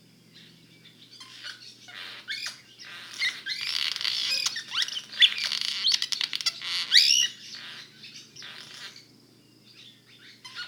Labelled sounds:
American Cliff Swallow (Petrochelidon pyrrhonota)
- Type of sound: song